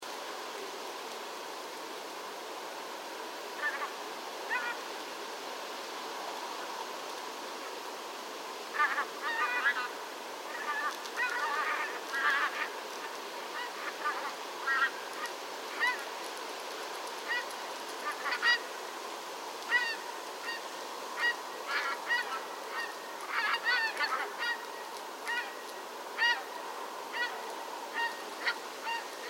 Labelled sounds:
Pink-footed Goose (Anser brachyrhynchus)
- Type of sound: nocturnal flight call
- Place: Great Britain (near Hexham), Northumberland, England, United Kingdom
- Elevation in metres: 150
- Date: 2022-09-13 22:30
- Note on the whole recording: Nocmig from garden. Telinga Parabola with Stereo Mk3 mic – ‘traffic filter’ applied. SD Mixpre 3 I. Audition. 500 hpf. Normalised to -6dB. Weather: clear, very light winds W, around 12 deg c. (Originally thought these were Greylag - thanks to James Lidster for correction)